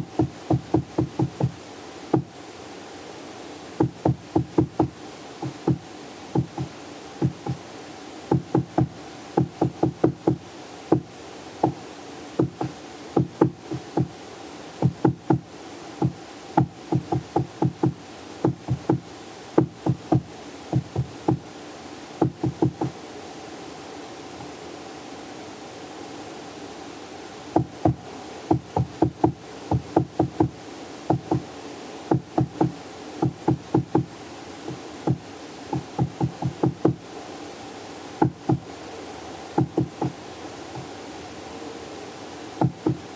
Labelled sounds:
Black Woodpecker (Dryocopus martius)
- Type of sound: drumming